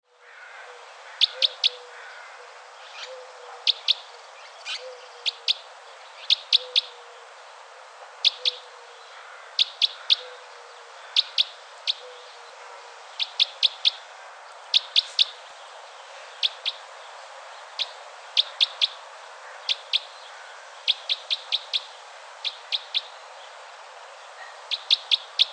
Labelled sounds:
Red Crossbill (Loxia curvirostra)
- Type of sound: call
- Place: Sidney, Capital, British Columbia, Canada
- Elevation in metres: 10
- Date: 2013-05-28 10:30